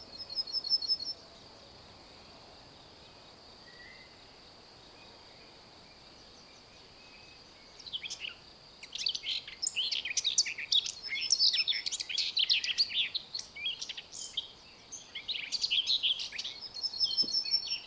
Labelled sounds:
Common Whitethroat (Curruca communis)